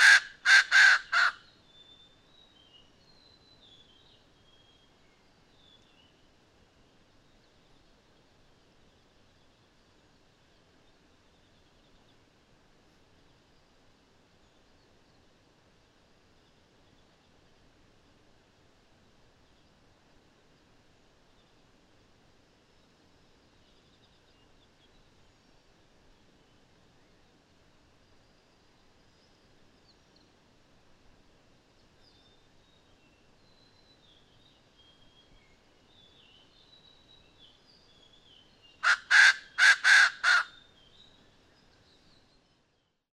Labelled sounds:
Koklass Pheasant (Pucrasia macrolopha)
- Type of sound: song